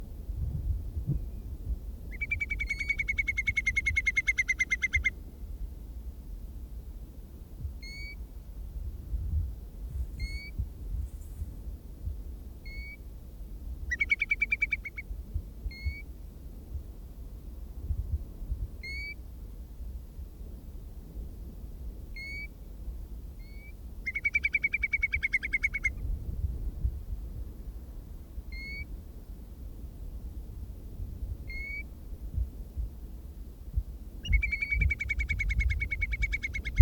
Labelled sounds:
Eurasian Whimbrel (Numenius phaeopus)
- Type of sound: call
- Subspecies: islandicus
- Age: adult
- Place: Mývatn Airport (near Reykjahlíð), Skútustaðahreppur, Iceland
- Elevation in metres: 300
- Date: 2022-07-26 20:00